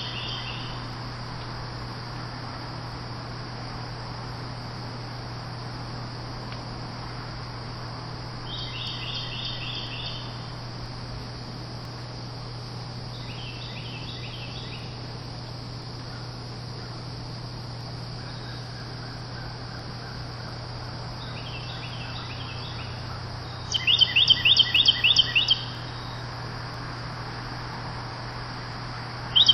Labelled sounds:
Carolina Wren (Thryothorus ludovicianus)
- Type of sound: song